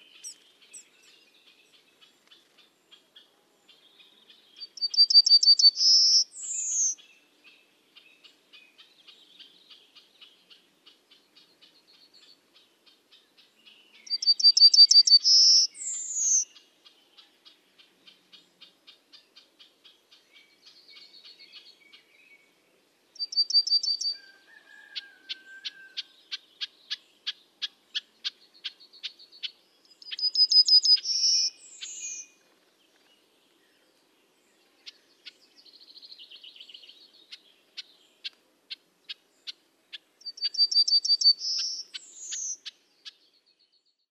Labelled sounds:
Yellowhammer (Emberiza citrinella)
- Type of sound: song